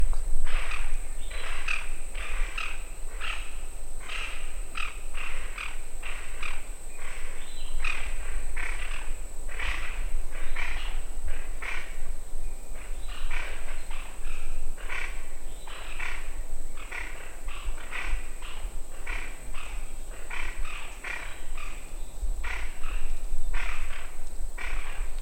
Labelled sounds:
Plain Chachalaca (Ortalis vetula)
- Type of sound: call, alternate call
- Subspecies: vetula
- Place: Lagos de Montebello, Chiapas, Mexico
- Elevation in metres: 1600
- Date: 2007-06-15 11:00